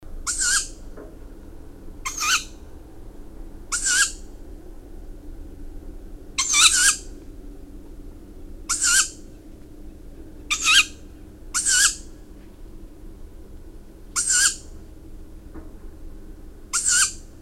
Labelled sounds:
Tawny Owl (Strix aluco)
- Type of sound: begging call
- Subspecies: sylvatica
- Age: juvenile
- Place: Ryedale District (near Helperthorpe), North Yorkshire, England, United Kingdom
- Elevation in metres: 80
- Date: 2012-08-03 23:30
- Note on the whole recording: Two tawny owl fledglings ... parabolic recording